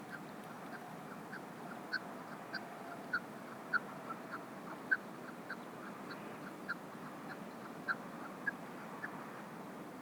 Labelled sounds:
Chukar Partridge (Alectoris chukar)
- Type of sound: call
- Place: Yeni Boğaziçi, Cyprus
- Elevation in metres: 10
- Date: 2020-02-04 09:20